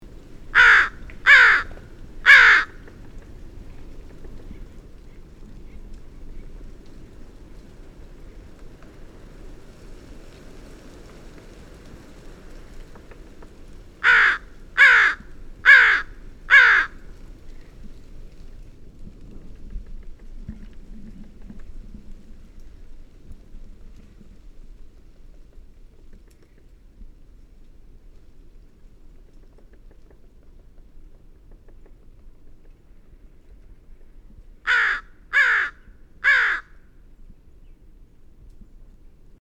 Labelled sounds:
American Crow (Corvus brachyrhynchos)
- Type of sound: call
- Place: Chew's Ridge, Monterey Co., California, United States
- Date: 2009-01-12 11:20